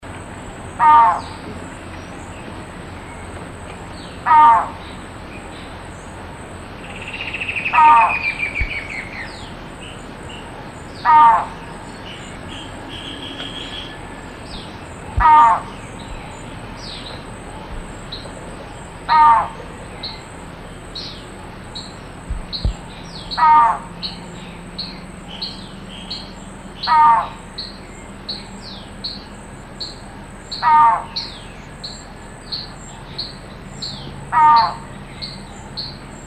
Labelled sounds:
Broad-billed Motmot (Electron platyrhynchum)
- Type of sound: song
- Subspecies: platyrhynchum
- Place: Los Ríos: 'Río Palenque Science Center', Ecuador
- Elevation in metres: 300
- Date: 1998-01-07 18:00